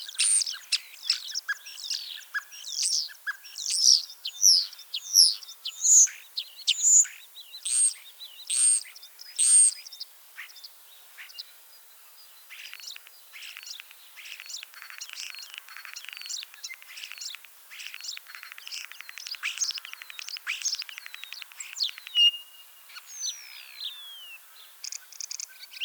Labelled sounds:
Common Starling (Sturnus vulgaris)